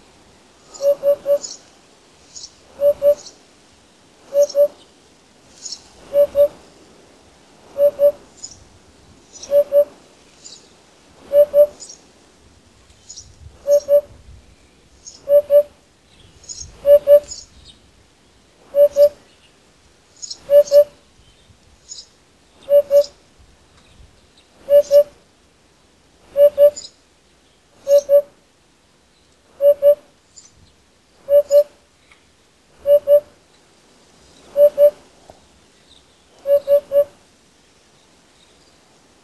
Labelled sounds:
Eurasian Hoopoe (Upupa epops)
- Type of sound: song